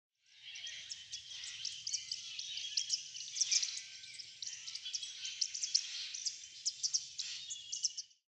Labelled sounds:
Yellow Thornbill (Acanthiza nana)
- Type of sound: call
- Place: Kings Plains National Park, New South Wales, Australia
- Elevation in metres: 850
- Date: 2013-07-07 08:00